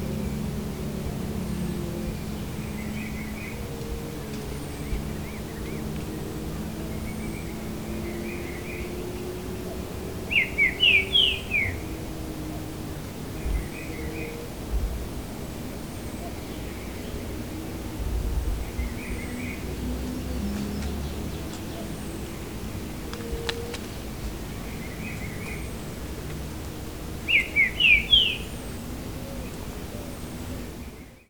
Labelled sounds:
Green-winged Saltator (Saltator similis)
- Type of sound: song